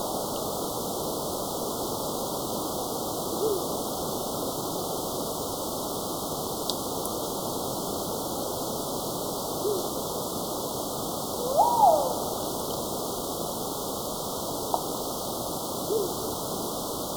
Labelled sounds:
African Wood Owl (Strix woodfordii)
- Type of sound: song